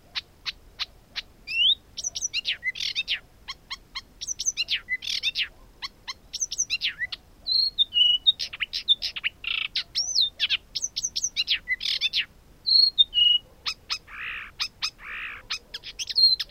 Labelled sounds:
Blyth's Reed Warbler (Acrocephalus dumetorum)
- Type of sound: song